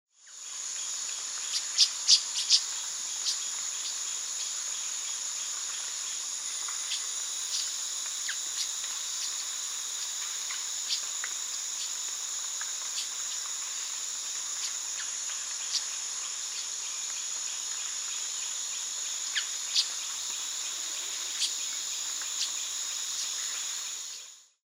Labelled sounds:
Streaked Bulbul (Ixos malaccensis)
- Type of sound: call
- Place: Kawag Danum, Sabah, Borneo, Malaysia
- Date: 2017-02-18 09:30